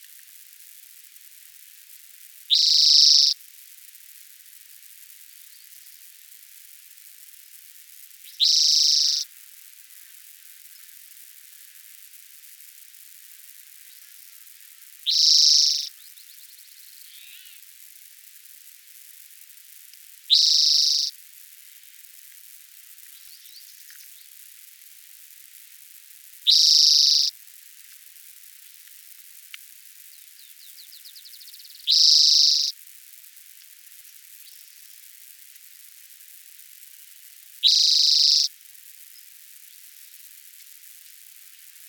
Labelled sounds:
Spotted Towhee (Pipilo maculatus)
- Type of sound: song
- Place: Glendora Ridge Road mile7.85, San Gabriel Mountains, Los Angeles County, California, United States
- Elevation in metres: 1300
- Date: 2021-05-10 11:26